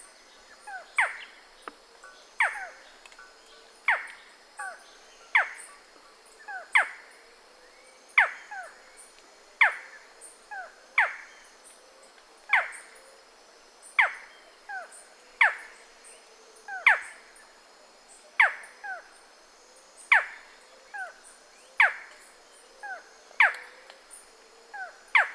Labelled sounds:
Barred Forest Falcon (Micrastur ruficollis)
- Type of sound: chamado